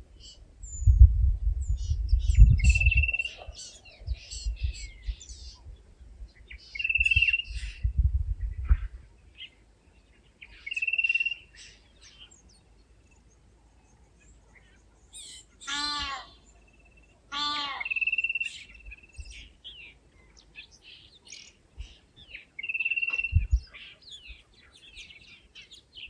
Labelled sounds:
Brubru (Nilaus afer)
- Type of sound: call
- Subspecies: brubru
- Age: adult
- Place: Kruger National Park, Mopani, Limpopo, South Africa
- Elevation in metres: 190
- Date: 2021-06-07 07:15